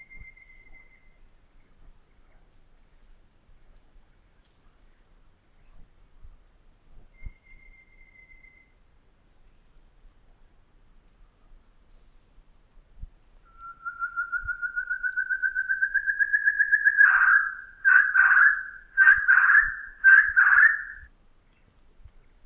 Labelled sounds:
Ferruginous Partridge (Caloperdix oculeus)
- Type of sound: song